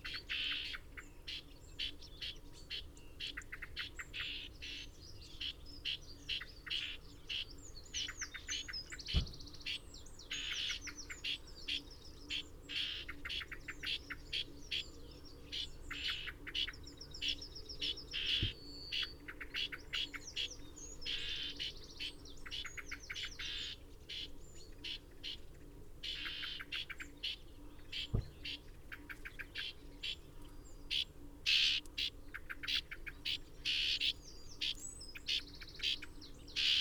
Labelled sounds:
Common Whitethroat (Curruca communis)
- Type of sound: call